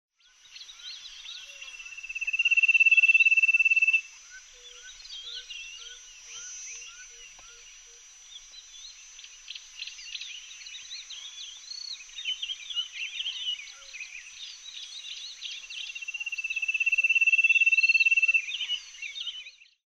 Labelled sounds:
Trilling Cisticola (Cisticola woosnami)
- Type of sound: song
- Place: Queen Elizabeth National Park, Uganda
- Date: 2022-06-23 17:00